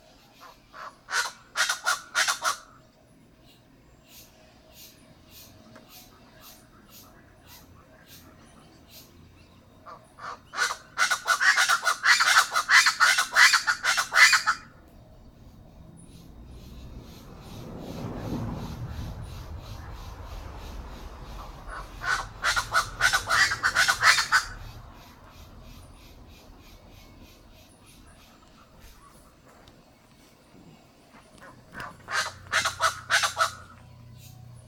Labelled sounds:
East Brazilian Chachalaca (Ortalis araucuan)
- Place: Lençóis, Lençóis, Bahia, Brazil
- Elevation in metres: 360
- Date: 2021-01-14 15:30